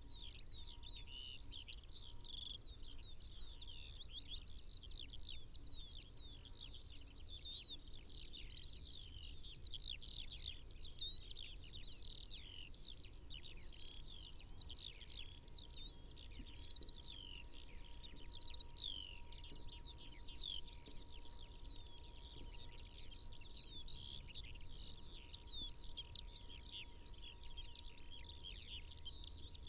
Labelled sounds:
Eurasian Skylark (Alauda arvensis)
- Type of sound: song